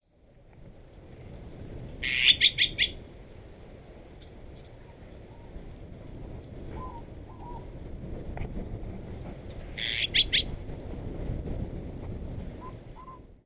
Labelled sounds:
Azure-winged Magpie (Cyanopica cyanus)
- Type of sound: call
- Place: Muraviovka Park, Russian Federation
- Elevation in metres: 120
- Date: 2016-04-20 19:12